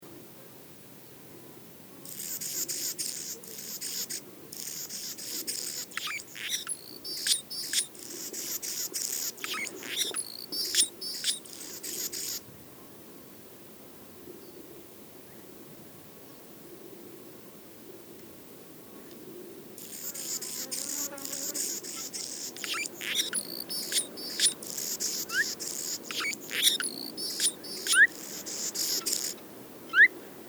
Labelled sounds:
Anna's Hummingbird (Calypte anna)
- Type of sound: song
- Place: Mojave National Preserve (near Kelso), San Bernardino County, California, United States
- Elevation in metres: 1100
- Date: 2018-03-05 10:11
- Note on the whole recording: almost certainly the same bird as in last recording